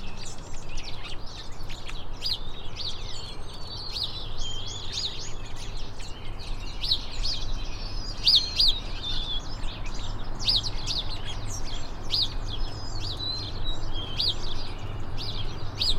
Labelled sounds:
Golden-crowned Sparrow (Zonotrichia atricapilla)
- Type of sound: song
- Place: Christmas Hill, Victoria, Vancouver Island, BC, Canada
- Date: 2013-03-17 07:40